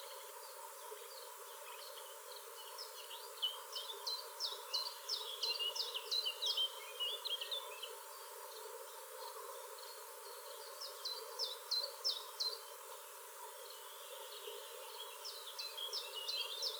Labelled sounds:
Common Chiffchaff (Phylloscopus collybita)
- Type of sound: song